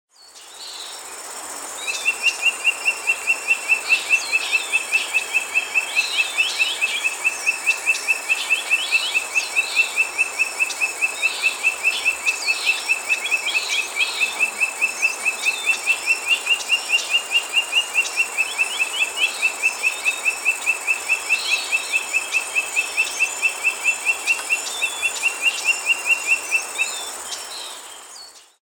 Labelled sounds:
Piratic Flycatcher (Legatus leucophaius)
- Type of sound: song
- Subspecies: leucophaius
- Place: Esmeraldas: Playa de Oro, village and vicinity, Río Santiago, Ecuador
- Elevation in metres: 60
- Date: 1996-05-26